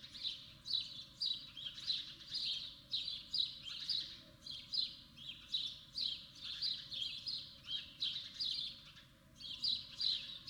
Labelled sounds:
House Sparrow (Passer domesticus)